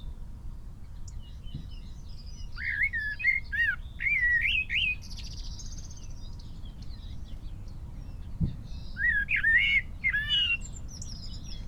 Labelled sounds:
Common Blackbird (Turdus merula)
- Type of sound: song